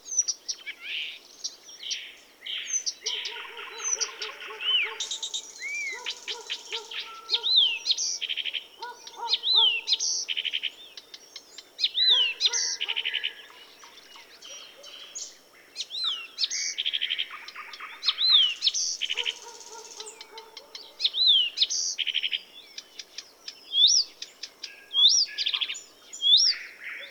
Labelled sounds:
Blyth's Reed Warbler (Acrocephalus dumetorum)